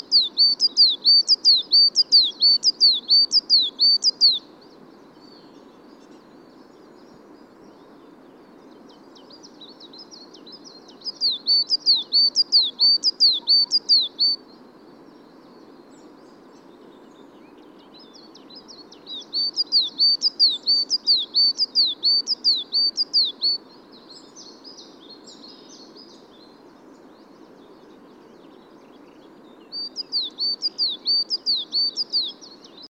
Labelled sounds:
Coal Tit (Periparus ater)
- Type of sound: song